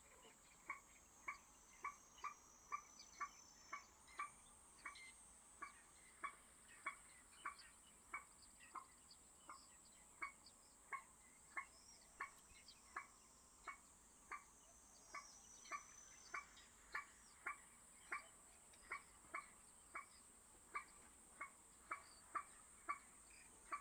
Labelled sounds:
Common Moorhen (Gallinula chloropus)
- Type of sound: call